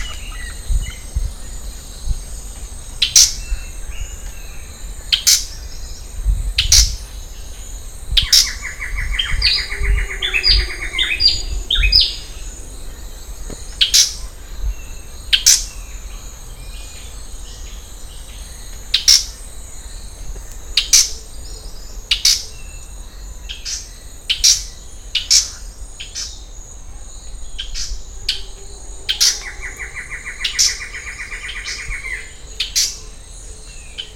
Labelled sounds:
Riverside Wren (Cantorchilus semibadius)
- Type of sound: song